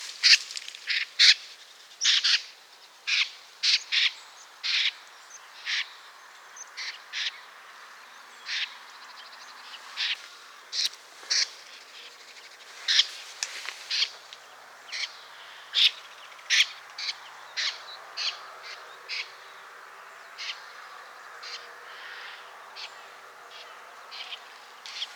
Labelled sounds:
Common Snipe (Gallinago gallinago)
- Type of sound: flight call
- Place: Biscarrosse, Landes, Nouvelle-Aquitaine, France
- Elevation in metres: 20
- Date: 2019-10-27 08:00